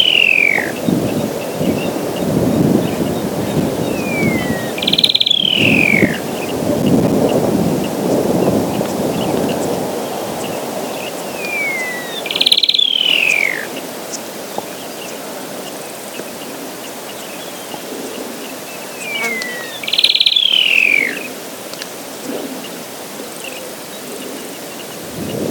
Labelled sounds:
African Rock Pipit (Anthus crenatus)